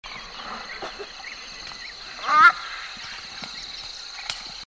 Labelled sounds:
Hadada Ibis (Bostrychia hagedash)
- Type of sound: flight call
- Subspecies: nilotica
- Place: wetland NE of Lk Mburo NP, Uganda
- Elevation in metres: 1335
- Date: 2015-09-12 07:22
- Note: Wood chopping